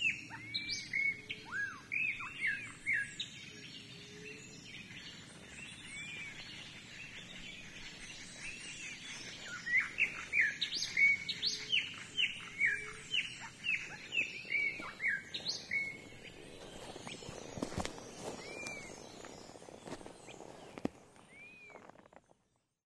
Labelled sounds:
Clay-colored Thrush (Turdus grayi)
- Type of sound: song